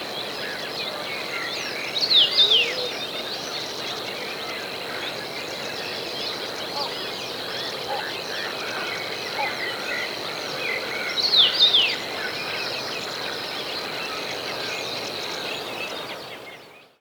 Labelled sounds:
Savi's Warbler (Locustella luscinioides)
- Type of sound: song